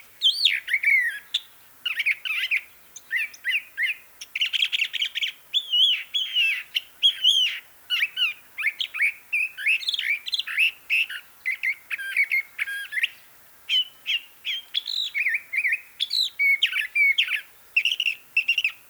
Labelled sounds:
Curve-billed Thrasher (Toxostoma curvirostre)
- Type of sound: song